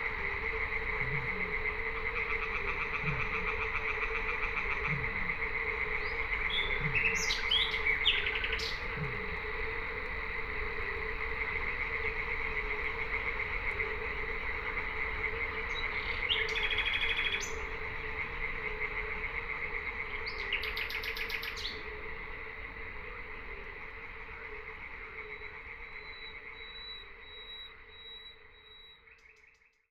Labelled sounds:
Common Nightingale (Luscinia megarhynchos)
- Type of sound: song